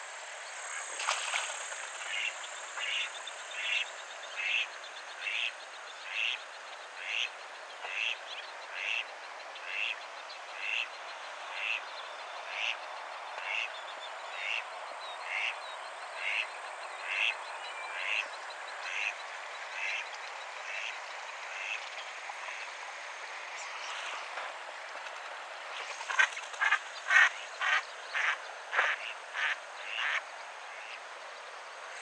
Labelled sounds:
Mexican Duck (Anas diazi)
- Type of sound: alarm call, call, flight call
- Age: adult
- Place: Privanzas Los Mochis Ahome, Sinaloa, Mexico
- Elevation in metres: 10
- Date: 2020-03-01 08:30